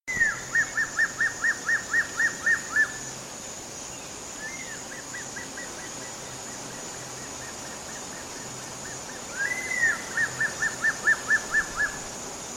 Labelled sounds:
Lizard Buzzard (Kaupifalco monogrammicus)
- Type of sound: call, song
- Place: Xanadu Farm, Lusaka, Zambia
- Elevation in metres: 1300
- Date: 2014-12-23 08:30